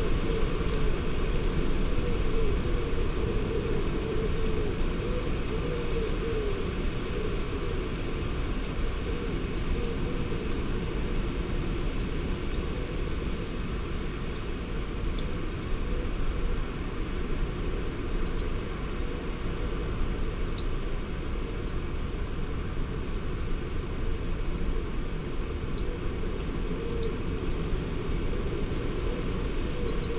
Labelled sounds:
Spotted Flycatcher (Muscicapa striata)